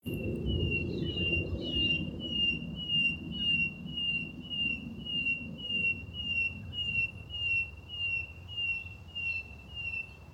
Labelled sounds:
Common Cicadabird (Edolisoma tenuirostre)
- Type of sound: call
- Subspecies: melvillense
- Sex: male
- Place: Cairns Botanical Garden, Queensland, Australia
- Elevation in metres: 0
- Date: 2019-12-25 16:03